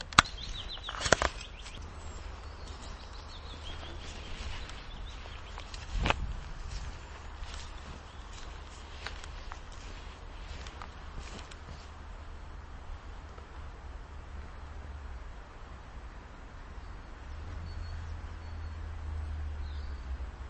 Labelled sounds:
Willow Warbler (Phylloscopus trochilus)
- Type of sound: song
- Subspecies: trochilus
- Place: Gmina Kęty (near Kęty), Powiat oświęcimski, Małopolskie, Poland
- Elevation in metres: 280
- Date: 2022-04-22 14:00